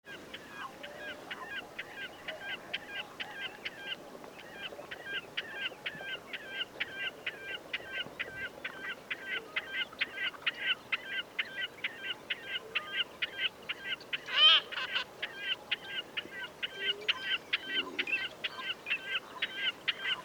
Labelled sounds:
Common Snipe (Gallinago gallinago)
- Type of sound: song
- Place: Ryholm, Västergötland, Sweden
- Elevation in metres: 90
- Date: 2014-04-22 21:05
- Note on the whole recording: Song from ground